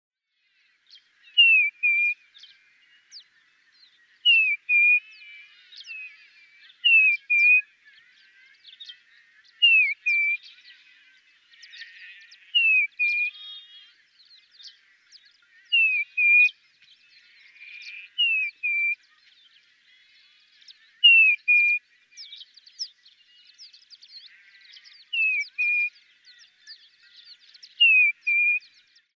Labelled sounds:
Rufous-naped Lark (Mirafra africana)
- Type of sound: song
- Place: Eluanata dam, Monduli, Tanzania
- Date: 2019-11-09 07:00